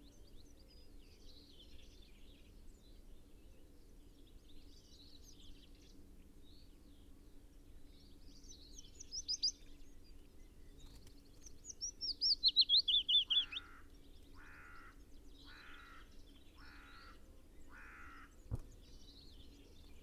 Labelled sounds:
Willow Warbler (Phylloscopus trochilus)
- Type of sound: song